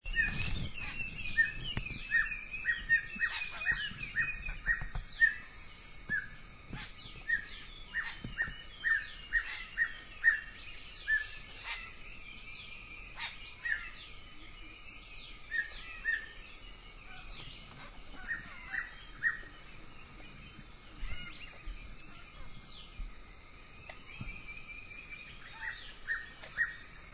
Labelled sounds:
Lesser Necklaced Laughingthrush (Garrulax monileger)
- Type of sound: call
- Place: Kaengkrachan National Park, Thailand
- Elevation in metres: 150
- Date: 2018-04-14 09:00